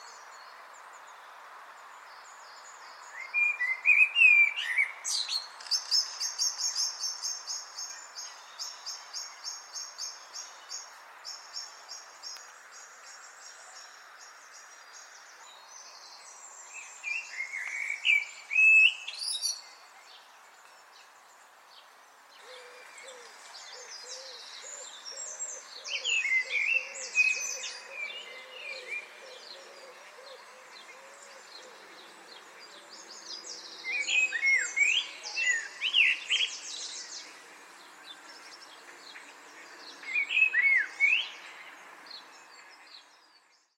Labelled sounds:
Common Blackbird (Turdus merula)
- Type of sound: song